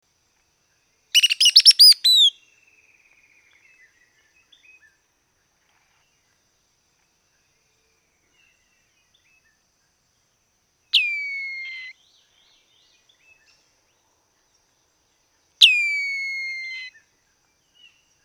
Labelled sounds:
Flammulated Flycatcher (Ramphotrigon flammulatum)
- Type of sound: call
- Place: Playa de Oro Road, Colima, Mexico
- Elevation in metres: 90
- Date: 2015-05-28 18:00
- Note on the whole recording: calls from the same bird as in XC255904, in response to playback